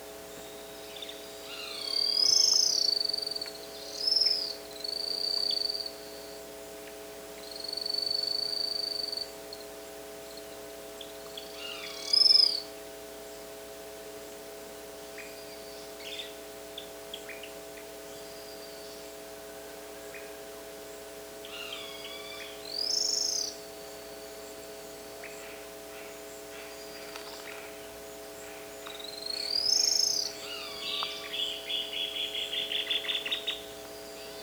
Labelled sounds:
Plain Inezia (Inezia inornata)
- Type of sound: song
- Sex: female, male
- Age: adult
- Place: Porto Murtinho, State of Mato Grosso do Sul, Brazil
- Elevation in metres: 90
- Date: 2023-11-19 06:30